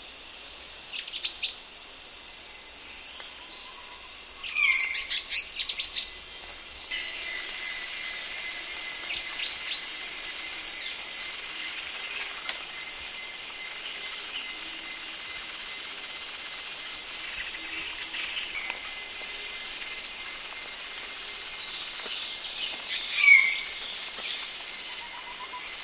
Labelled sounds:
Black-naped Monarch (Hypothymis azurea)